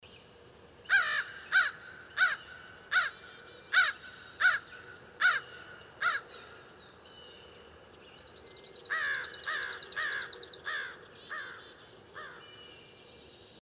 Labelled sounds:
American Crow (Corvus brachyrhynchos)
- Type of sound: call
- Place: Bald Mountain Park, North RA, Oakland County, MI, United States
- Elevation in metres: 280
- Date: 2016-07-08 09:00
- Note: Editing: None. Equipment: Olympus WS-822 digital recorder with Wildtronics Mono amplified parabolic microphone